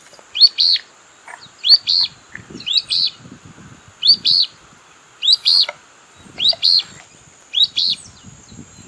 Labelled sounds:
Pale-breasted Spinetail (Synallaxis albescens)
- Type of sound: song
- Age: adult
- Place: Taquaral de Goiás, Taquaral de Goiás, Goiás, Brazil
- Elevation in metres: 750
- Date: 2022-02-03 11:55